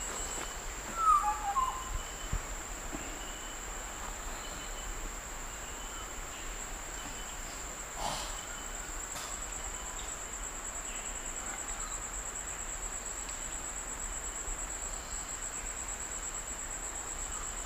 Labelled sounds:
Sao Tome Oriole (Oriolus crassirostris)
- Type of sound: song
- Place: Monte Carmo, Sao Tome
- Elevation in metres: 130
- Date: 2016-08-10 10:00